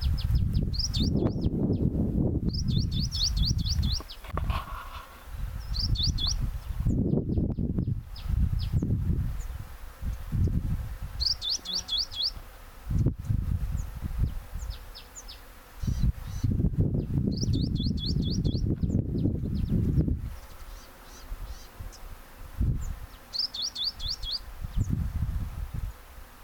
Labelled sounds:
Dusky Sunbird (Cinnyris fuscus)
- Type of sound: call